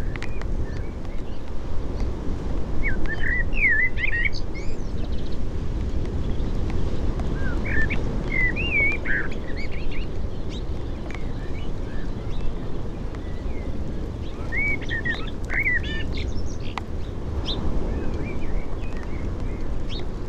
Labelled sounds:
Common Blackbird (Turdus merula)
- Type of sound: song